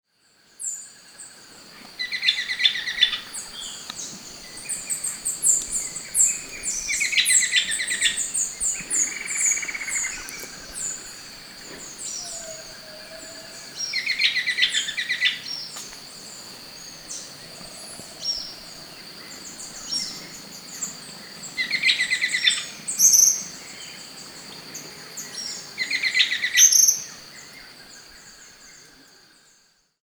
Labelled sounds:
Wied's Tyrant-Manakin (Neopelma aurifrons)
- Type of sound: canto
- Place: Serra do Arrepio, Brazil
- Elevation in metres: 940
- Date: 2018-02-27 07:10